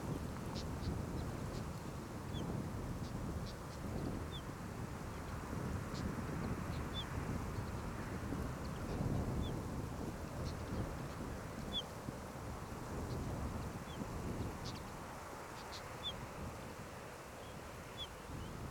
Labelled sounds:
Western Black-eared Wheatear (Oenanthe hispanica)
- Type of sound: alarm call, call
- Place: Bardenas Reales, Navarra, Navarra, Spain
- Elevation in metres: 360
- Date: 2022-07-03 18:00